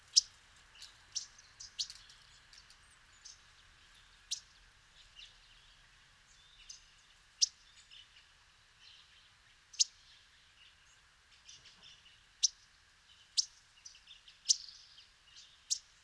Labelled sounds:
Audubon's Warbler (Setophaga auduboni)
- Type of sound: call
- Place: MEX, Oax, oaxaca Jardin Botanico, Mexico
- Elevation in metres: 1600
- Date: 2020-12-27 12:00